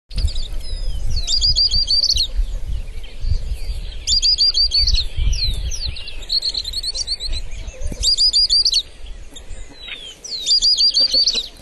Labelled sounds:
Southern Beardless Tyrannulet (Camptostoma obsoletum)
- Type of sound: song
- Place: Alrededores Paso Centurión, Cerro Largo, Uruguay
- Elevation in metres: 70
- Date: 2015-11-01 06:00